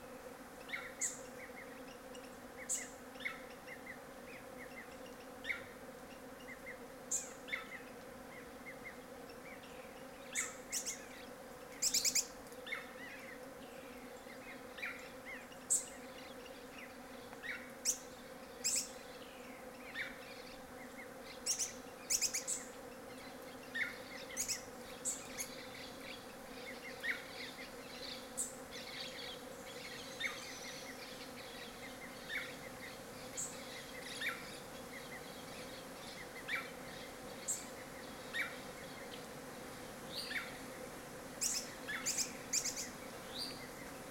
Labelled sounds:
White-throated Spadebill (Platyrinchus mystaceus)
- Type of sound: call
- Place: Parque Provincial Cruce Caballero, San Pedro, Misiones, Argentina
- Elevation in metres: 615
- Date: 2012-05-18 09:21